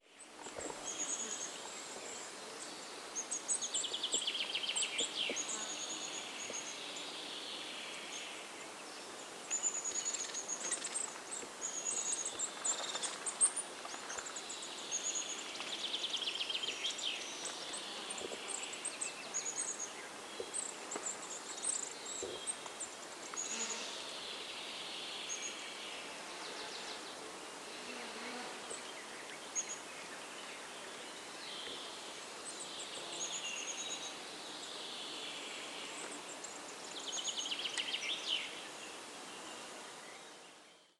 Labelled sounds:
Eurasian Nuthatch (Sitta europaea)
- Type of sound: call
- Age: juvenile
- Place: Pähklisaare MKA, Tartu maakond, Estonia
- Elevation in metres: 70
- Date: 2020-06-26 12:00